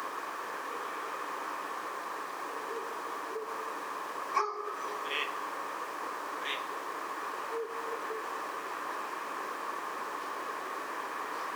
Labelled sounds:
Mallard (Anas platyrhynchos)
- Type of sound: nocturnal flight call
- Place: Premià de Mar, Spain
- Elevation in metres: 0
- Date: 2023-11-05 21:30